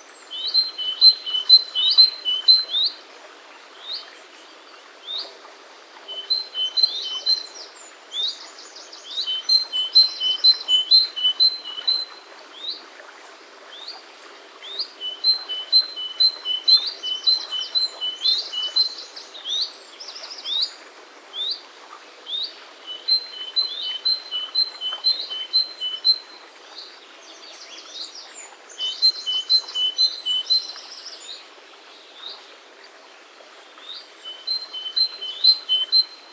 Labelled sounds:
Great Tit (Parus major)
- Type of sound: song